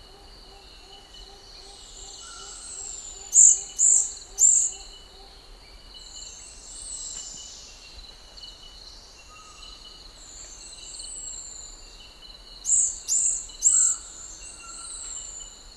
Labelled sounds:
Sao Tome Scops Owl (Otus hartlaubi)
- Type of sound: song